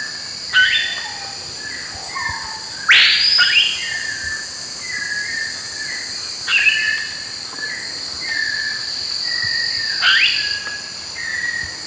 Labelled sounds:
Orange-cheeked Parrot (Pyrilia barrabandi)
- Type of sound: call